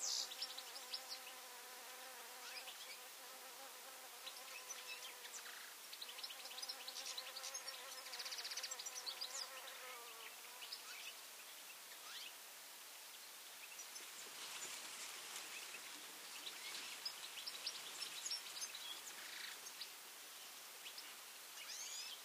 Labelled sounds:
European Goldfinch (Carduelis carduelis)